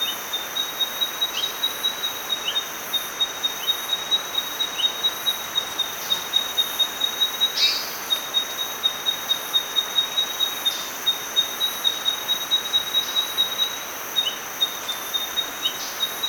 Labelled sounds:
Sharpe's Akalat (Sheppardia sharpei)
- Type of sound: call